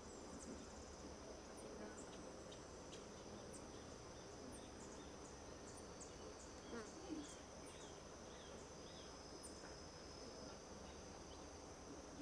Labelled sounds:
Guayaquil Woodpecker (Campephilus gayaquilensis)